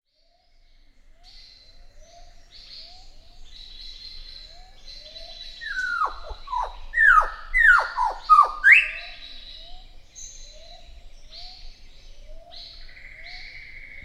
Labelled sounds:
Albert's Lyrebird (Menura alberti)
- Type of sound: song
- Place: Lamington National Park (near O'reilly), Queensland, Australia
- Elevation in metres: 900
- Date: 2012-12-20 06:30